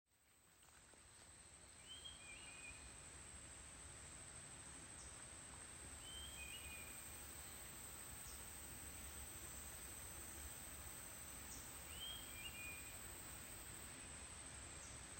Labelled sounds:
White-breasted Wood Wren (Henicorhina leucosticta)
- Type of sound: song
- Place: Pipeline road, Panama
- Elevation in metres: 50
- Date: 2021-12-28 07:30
- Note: Recorded along the Pipeline Road. Whistled song. Repeated every few seconds. Credits for the ID: Kent Livezey